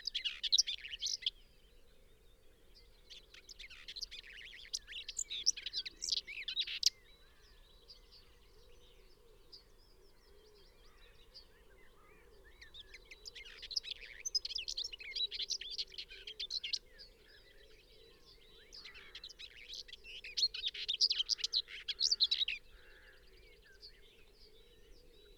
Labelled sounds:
Common Whitethroat (Curruca communis)